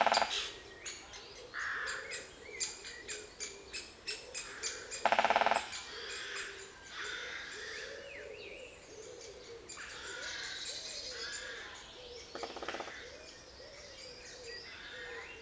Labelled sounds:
Great Spotted Woodpecker (Dendrocopos major)